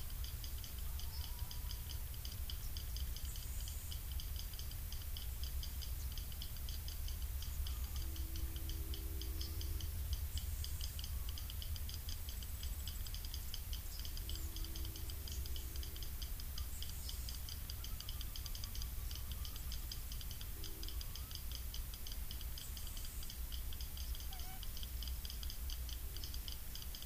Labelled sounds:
Yellow Rail (Coturnicops noveboracensis)
- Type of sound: song